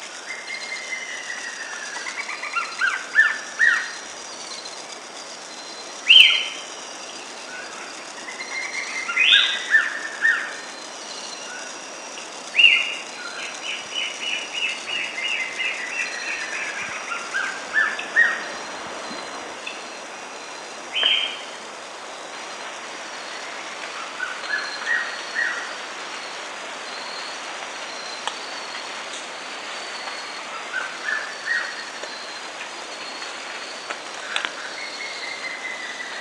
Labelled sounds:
Greyish Mourner (Rhytipterna simplex)